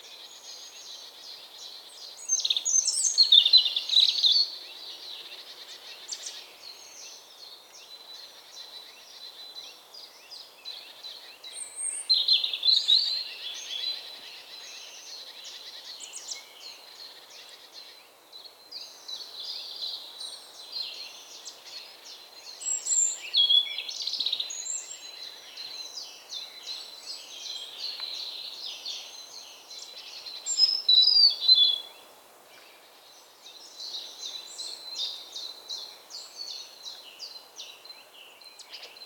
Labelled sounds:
European Robin (Erithacus rubecula)
- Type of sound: song